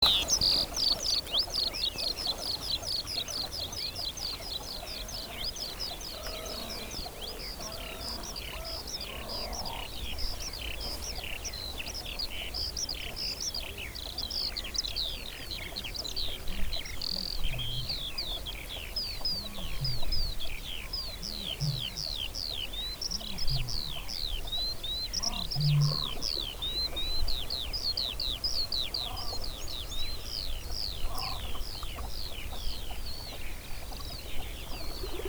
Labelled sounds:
Eurasian Skylark (Alauda arvensis)
- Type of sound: song
- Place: Abzelilovskiy rayon, Respublika Bashkortostan, Russian Federation
- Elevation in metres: 400
- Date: 2016-05-06 07:30